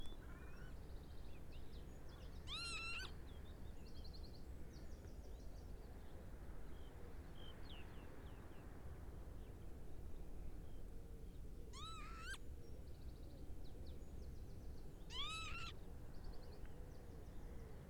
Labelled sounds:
Northern Lapwing (Vanellus vanellus)
- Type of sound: call
- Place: Ryedale District (near West Heslerton), North Yorkshire, England, United Kingdom
- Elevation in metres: 160
- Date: 2016-07-13 06:23